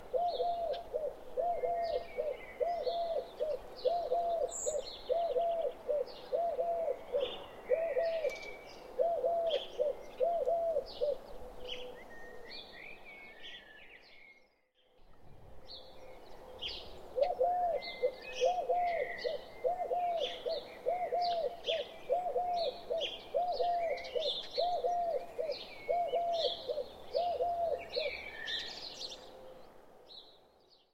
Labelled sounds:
Eurasian Collared Dove (Streptopelia decaocto)
- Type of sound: song
- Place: Poitiers, Vienne, Nouvelle-Aquitaine, France
- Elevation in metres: 110
- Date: 2020-04-30 19:00
- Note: Urban area. Perched on a roof